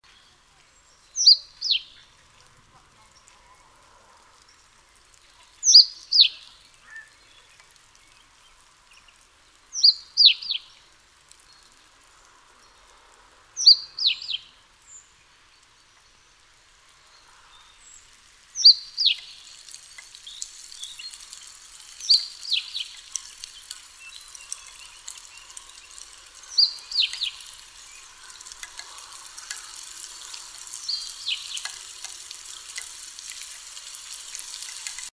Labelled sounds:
Common Reed Bunting (Emberiza schoeniclus)
- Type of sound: song
- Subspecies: schoeniclus
- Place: Poleski Park Narodowy (near Pieszowola), parczewski, lubelskie, Poland
- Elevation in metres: 160
- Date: 2015-04-05 18:00